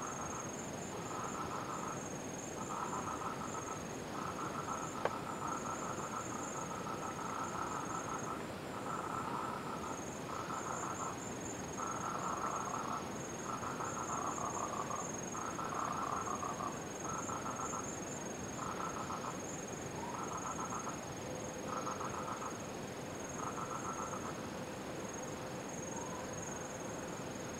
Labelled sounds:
Pepper Treefrog (Trachycephalus typhonius)